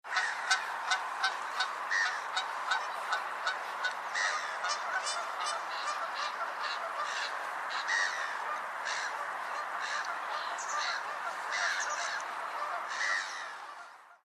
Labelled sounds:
Canada Goose (Branta canadensis)
- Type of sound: call
- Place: Genneper Parken, Eindhoven, Noord-Brabant, Netherlands
- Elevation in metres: 20
- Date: 2020-03-16 06:23